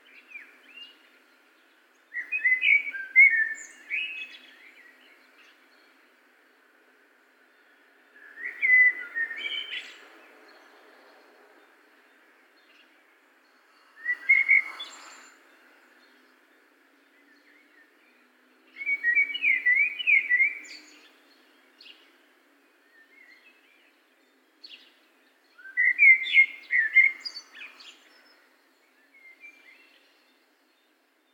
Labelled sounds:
Common Blackbird (Turdus merula)
- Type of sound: song